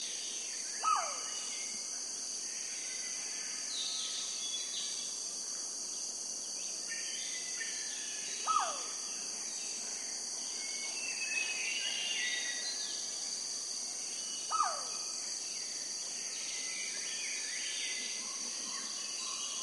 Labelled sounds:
Malayan Banded Pitta (Hydrornis irena)
- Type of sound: song
- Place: Sungai Relau, Pahang, Malaysia
- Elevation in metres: 168
- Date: 2011-09-02 08:29
- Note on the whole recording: Replaces XC87052